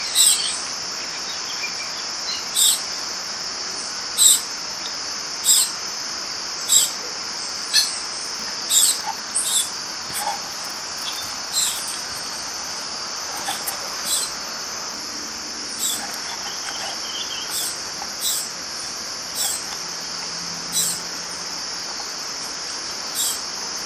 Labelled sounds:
Red-legged Honeycreeper (Cyanerpes cyaneus)
- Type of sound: song
- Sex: male
- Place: Setor Samambaia, mata seca, perto da UFG-Agronomia, Goiânia-Goiás, Brazil
- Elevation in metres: 750
- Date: 2019-05-10 8:13